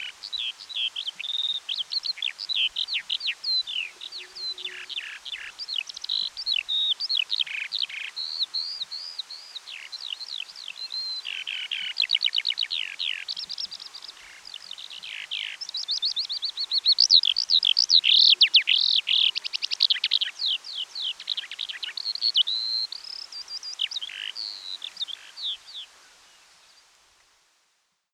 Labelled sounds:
Eurasian Skylark (Alauda arvensis)
- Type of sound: song